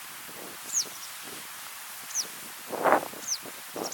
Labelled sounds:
Citrine Wagtail (Motacilla citreola)
- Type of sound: call
- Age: juvenile
- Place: Hollandstoun, Orkney, Scotland, United Kingdom
- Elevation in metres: 0
- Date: 2023-09-07 15:30